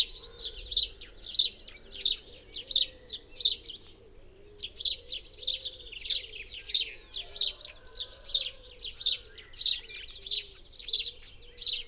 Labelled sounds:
House Sparrow (Passer domesticus)
- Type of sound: call
- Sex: male
- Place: Ryedale District (near Helperthorpe), North Yorkshire, England, United Kingdom
- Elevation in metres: 80
- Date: 2013-06-20 04:43
- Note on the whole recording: House sparrow calls soundscape ... not filtered ... open lavalier mics either side of a furry table tennis bat used as a baffle ... and chickens